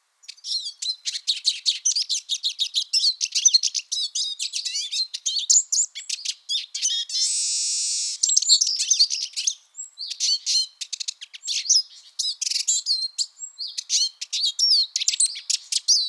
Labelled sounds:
Eurasian Siskin (Spinus spinus)
- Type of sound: song